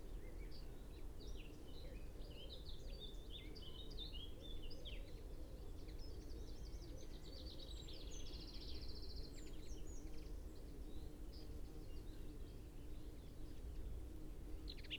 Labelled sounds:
Lesser Whitethroat (Curruca curruca)
- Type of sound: song